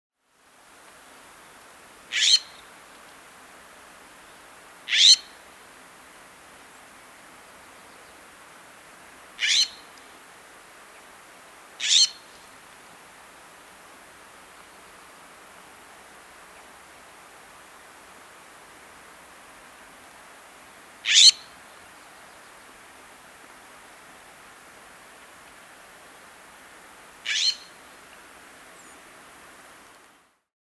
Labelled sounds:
California Scrub Jay (Aphelocoma californica)
- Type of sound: call
- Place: Panoche Rd, (near Paicines), San Benito County, California, United States
- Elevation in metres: 280
- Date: 2017-01-25 09:53